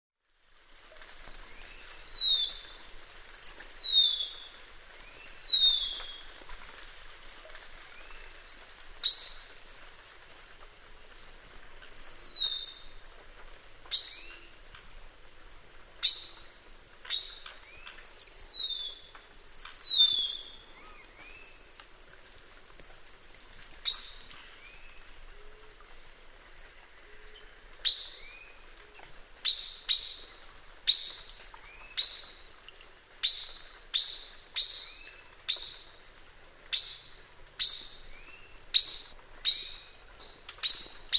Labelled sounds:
Melodious Blackbird (Dives dives)
- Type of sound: call
- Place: PN Tikal, Petén, Guatemala
- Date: 2024-02-19 07:00